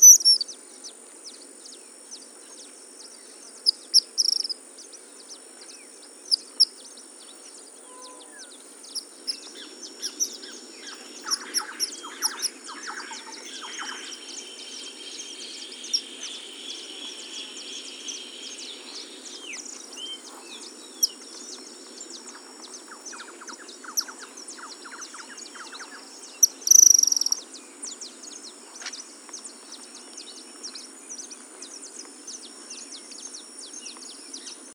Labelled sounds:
White-throated Kingbird (Tyrannus albogularis)